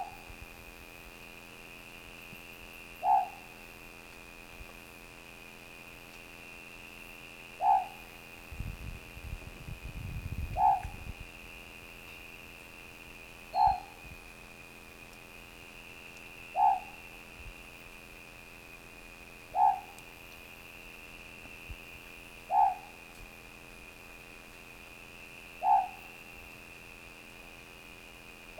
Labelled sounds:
Long-whiskered Owlet (Xenoglaux loweryi)
- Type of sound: song